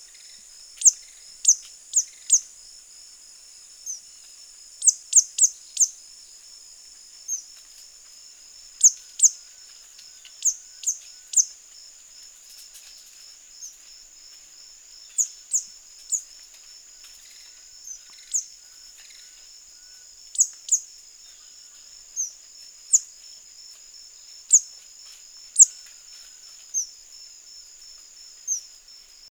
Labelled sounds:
Ornate Stipplethroat (Epinecrophylla ornata)
- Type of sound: call